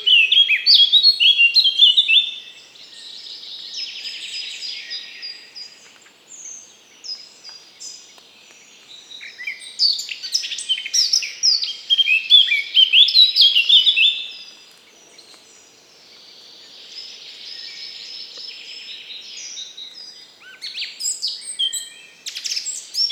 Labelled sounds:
Eurasian Blackcap (Sylvia atricapilla)
- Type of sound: song